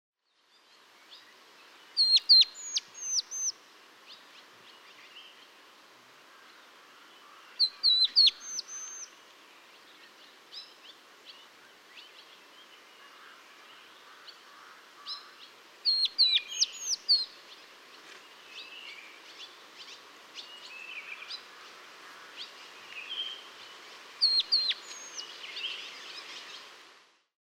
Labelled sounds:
White-eyed Slaty Flycatcher (Melaenornis fischeri)
- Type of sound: song
- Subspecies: nyikensis
- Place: Zambian Guesthouse, Nyika NP, Zambia
- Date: 2017-12-09 11:00
- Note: Singing from the top of a pine tree